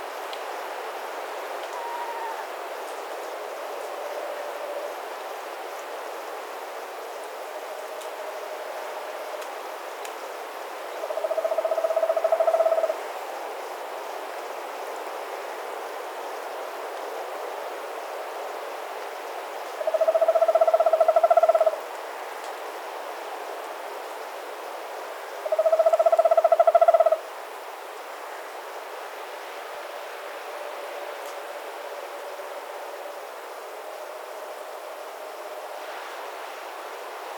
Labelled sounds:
Eastern Screech Owl (Megascops asio)